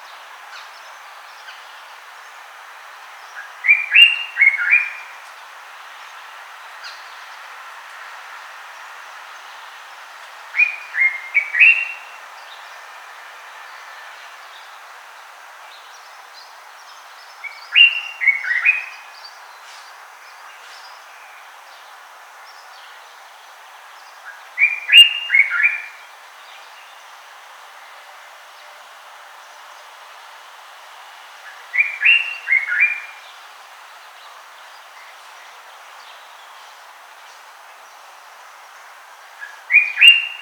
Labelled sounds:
Dark-capped Bulbul (Pycnonotus tricolor)
- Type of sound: song